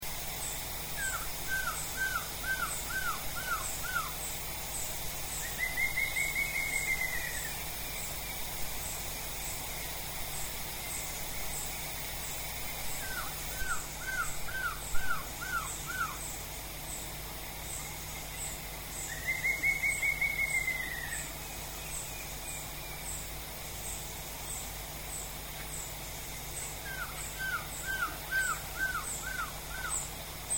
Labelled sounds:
Black-throated Trogon (Trogon rufus)
- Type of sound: song
- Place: Parque do Zizo, Sao Paulo State, Brazil
- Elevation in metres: 630
- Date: 2005-12-04 6:40
- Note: Certainty: 90%. Not seen